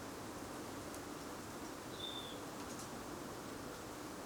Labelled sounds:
Dunlin (Calidris alpina)
- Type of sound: call, flight call, nocturnal flight call
- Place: tuin Guus, Laplacestraat Amsterdam, Netherlands
- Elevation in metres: 0
- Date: 2021-10-09 04:57